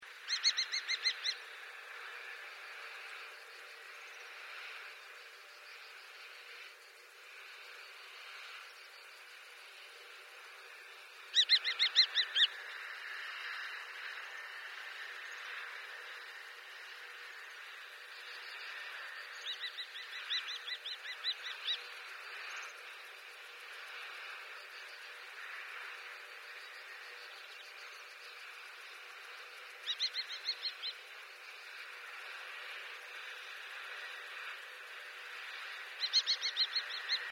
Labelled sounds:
Common Kestrel (Falco tinnunculus)
- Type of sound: flight call
- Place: Bellaguarda, Les Solanes, Les Garrigues, Catalunya, Spain
- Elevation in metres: 650
- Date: 2013-07-06 20:42